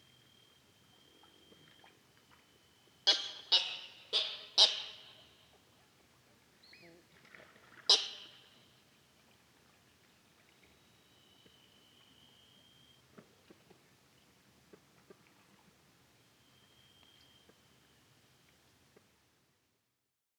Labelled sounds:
Black-tailed Nativehen (Tribonyx ventralis)
- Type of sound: call